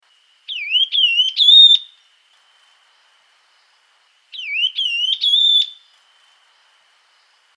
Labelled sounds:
Bar-throated Minla (Actinodura strigula)
- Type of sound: song
- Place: Doi Inthanon National Park, KM 37.5, Thailand
- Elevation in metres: 1700
- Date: 2012-03-27